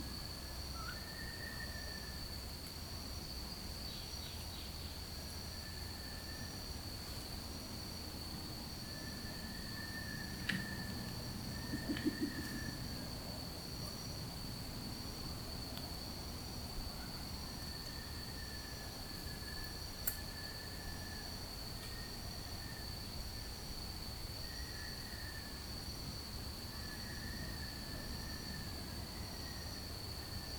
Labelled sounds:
Spectacled Owl (Pulsatrix perspicillata)
- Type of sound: song